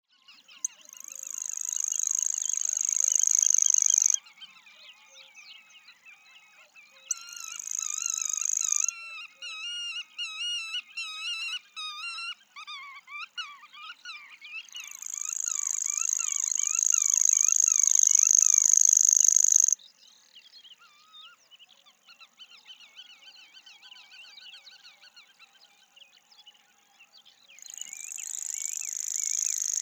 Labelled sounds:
Common Grasshopper Warbler (Locustella naevia)
- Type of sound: song
- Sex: male
- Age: adult
- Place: Biebrza and Narew Valley, Poland
- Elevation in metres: 110
- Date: 2019-05-11 06:00